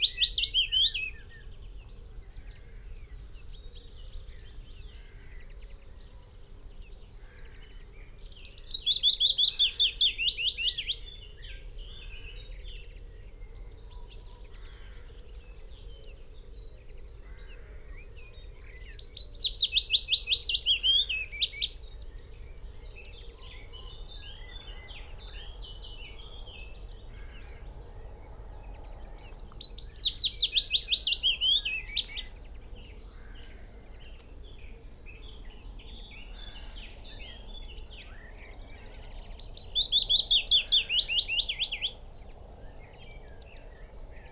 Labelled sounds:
Willow Warbler (Phylloscopus trochilus)
- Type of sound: song